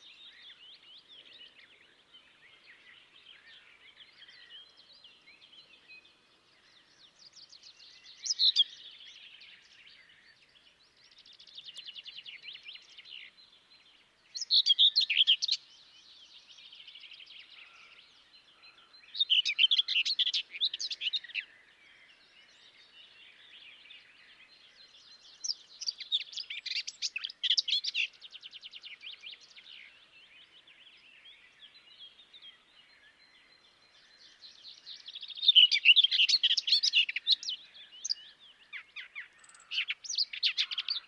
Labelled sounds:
Common Whitethroat (Curruca communis)